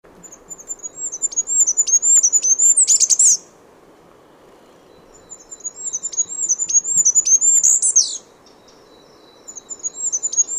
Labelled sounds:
Goldcrest (Regulus regulus)
- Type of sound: song
- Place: Valfurva, Provincia di Sondrio, Lombardia, Italy
- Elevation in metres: 1800
- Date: 2016-04-11 10:30